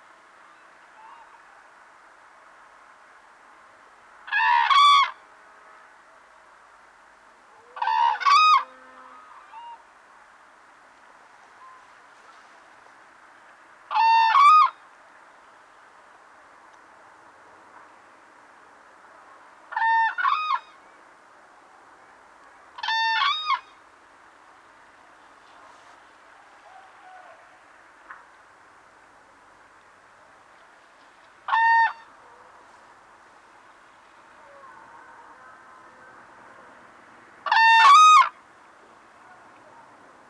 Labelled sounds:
Black-necked Crane (Grus nigricollis)